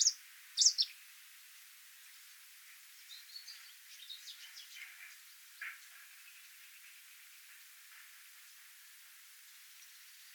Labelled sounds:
Cetti's Warbler (Cettia cetti)
- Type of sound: song